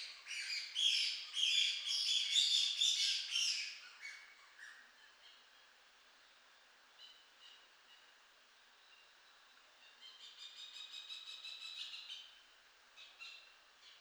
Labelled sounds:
White-collared Swift (Streptoprocne zonaris)
- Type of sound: song